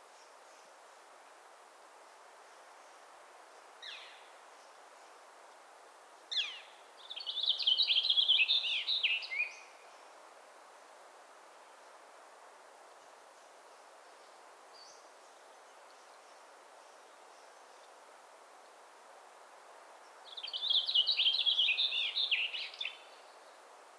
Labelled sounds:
Cassin's Finch (Haemorhous cassinii)
- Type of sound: song